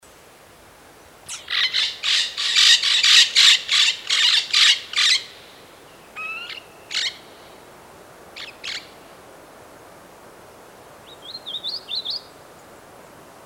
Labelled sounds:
White-capped Parrot (Pionus seniloides)
- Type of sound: flight call
- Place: Zamora-Chinchipe: Reserva Tapichalaca, near Q. Cristopher Parson, Ecuador
- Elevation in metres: 2090
- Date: 2004-11-10 09:55